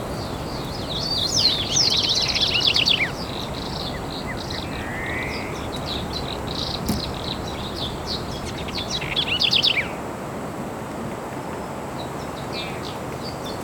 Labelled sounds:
Blue-grey Saltator (Saltator coerulescens)
- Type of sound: call, song
- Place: Victoria, Entre Ríos, Argentina
- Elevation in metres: 10
- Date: 2017-10-16 12:00